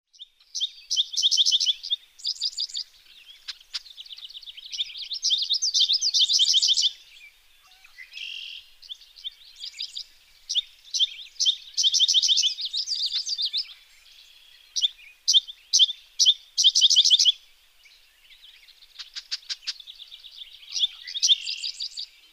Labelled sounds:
Dickcissel (Spiza americana)
- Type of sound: song
- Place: Sax-Zim Bog, St. Louis Co., Minnesota, United States
- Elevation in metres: 400
- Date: 2021-06-19 04:56